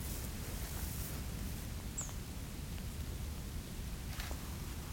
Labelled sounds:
Olive-backed Pipit (Anthus hodgsoni)
- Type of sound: call
- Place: Casalmaggiore, Province of Cremona, Lombardy, Italy
- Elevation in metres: 30
- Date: 2021-12-19 10:32